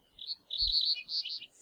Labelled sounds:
Cinereous Bunting (Emberiza cineracea)
- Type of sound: song
- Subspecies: cineracea
- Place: Durnalık, Şehitkamil, Gaziantep, Turkey
- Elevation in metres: 1100
- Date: 2011-05-05